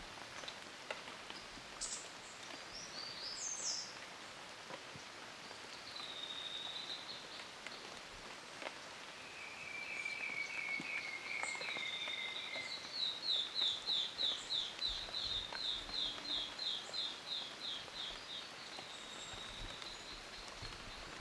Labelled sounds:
Star-throated Antwren (Rhopias gularis)
- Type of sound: song